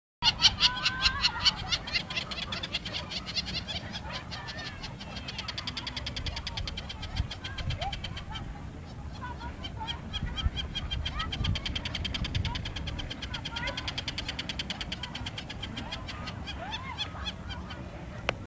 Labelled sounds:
Wattled Jacana (Jacana jacana)
- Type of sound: song
- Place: Pão de Açúcar, Alagoas, Brazil
- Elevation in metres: 90
- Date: 2012-10-11 14:00